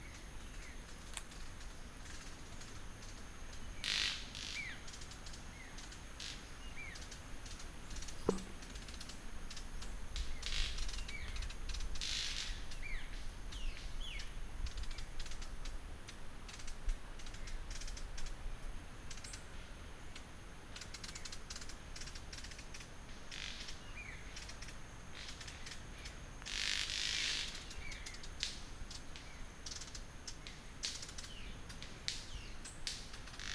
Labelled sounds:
Bay Wren (Cantorchilus nigricapillus)
- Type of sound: call